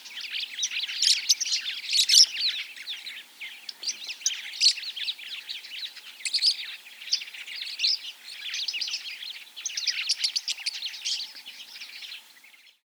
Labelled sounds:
Black-cheeked Lovebird (Agapornis nigrigenis)
- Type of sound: call